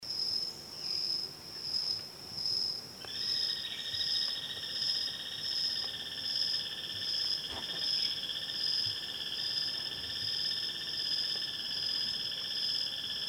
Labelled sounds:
Santa Marta Tapaculo (Scytalopus sanctaemartae)
- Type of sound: song
- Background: Grallaricula ferrugineipectus (song after pb), Turdus flavipes (song), Pionus sordidus (calls)
- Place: Magdalena: San Lorenzo ridge, Sierra Nevada de Santa Marta, Colombia
- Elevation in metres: 1750
- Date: 2007-02-22 16:25
- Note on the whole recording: Humid forest. Krabbe (2008) cut 12. Tape reference: A 517-541